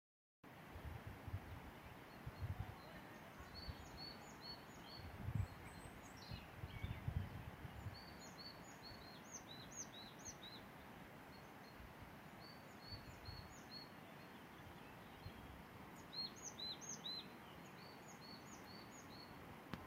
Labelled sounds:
Great Tit (Parus major)
- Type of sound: song
- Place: Loro Ciuffenna, Provincia di Arezzo, Toscana, Italy
- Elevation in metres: 550
- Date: 2021-02-23 15:00